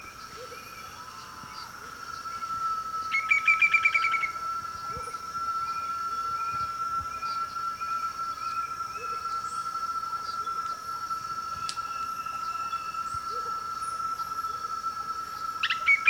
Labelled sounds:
Dusky Antbird (Cercomacroides tyrannina)
- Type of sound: song
- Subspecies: tyrannina
- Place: Lower Rio Caura area, Bolivar, Venezuela
- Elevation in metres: 50
- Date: 1992-04-16
- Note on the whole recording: ID certainty 100%. (Archiv. tape 2 side A track 27 seq. A)